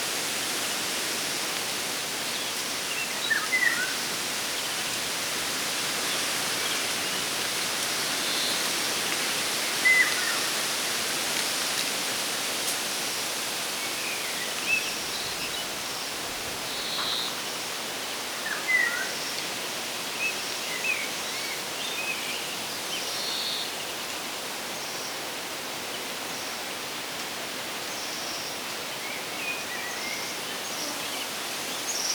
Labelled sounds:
Eurasian Golden Oriole (Oriolus oriolus)
- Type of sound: song